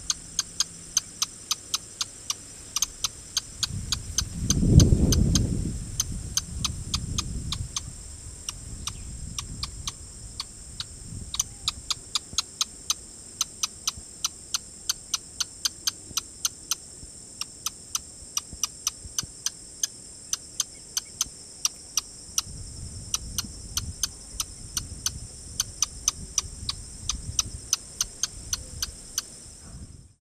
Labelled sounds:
Curve-billed Reedhaunter (Limnornis curvirostris)
- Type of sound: call